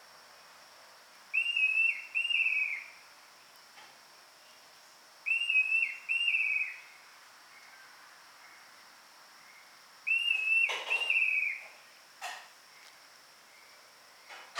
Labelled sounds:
Montane Nightjar (Caprimulgus poliocephalus)
- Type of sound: song